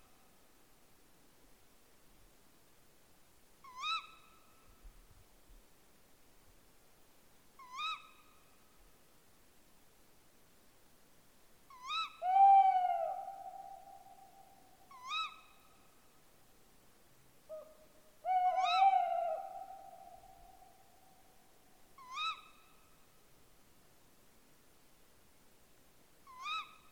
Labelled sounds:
Tawny Owl (Strix aluco)